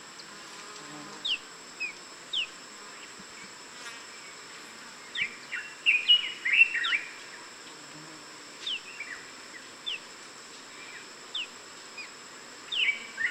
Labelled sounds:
Scarlet-chested Sunbird (Chalcomitra senegalensis)
- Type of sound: song